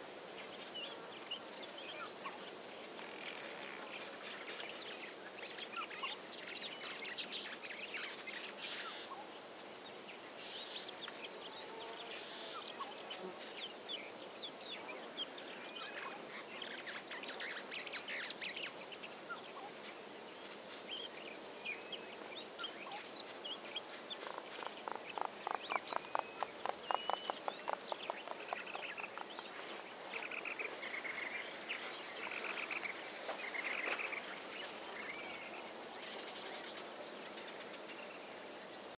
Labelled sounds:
Fire-fronted Bishop (Euplectes diadematus)
- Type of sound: song